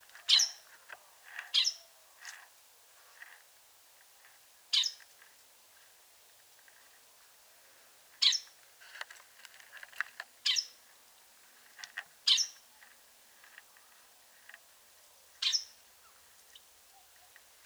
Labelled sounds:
White-throated Towhee (Melozone albicollis)
- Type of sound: call
- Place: Oaxaca de Juárez, Santa Cruz Xoxocotlán, Oaxaca, Mexico
- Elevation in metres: 1900
- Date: 2024-02-27 06:20
- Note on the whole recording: morning just daybreak arid scrub habitat